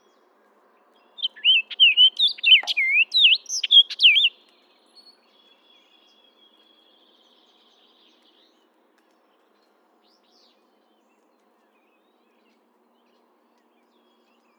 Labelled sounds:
Orchard Oriole (Icterus spurius)
- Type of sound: song